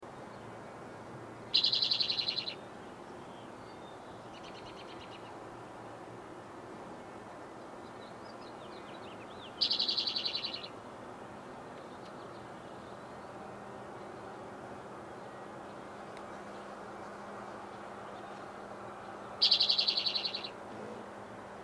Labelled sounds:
Spotted Towhee (Pipilo maculatus)
- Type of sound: song
- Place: Saanichton, British Columbia, Canada
- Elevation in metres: 60
- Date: 2016-04-07 17:00